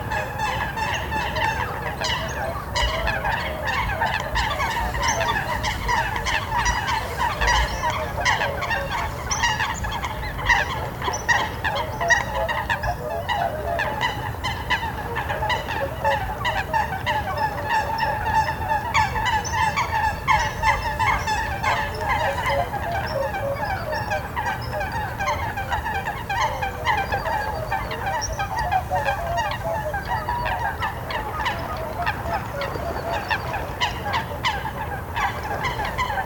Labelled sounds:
Whooper Swan (Cygnus cygnus)
- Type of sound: call